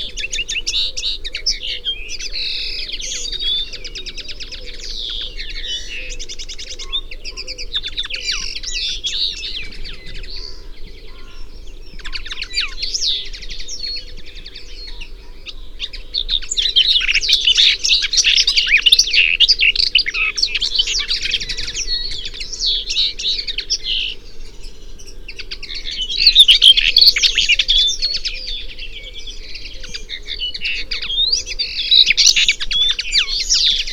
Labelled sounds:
Common Linnet (Linaria cannabina)
- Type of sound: song